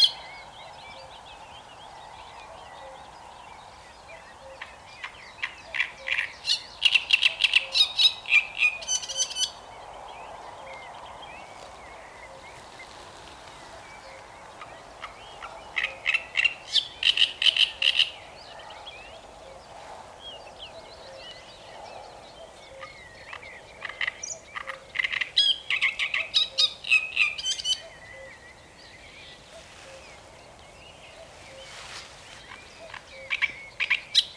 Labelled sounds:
Great Reed Warbler (Acrocephalus arundinaceus)
- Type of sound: song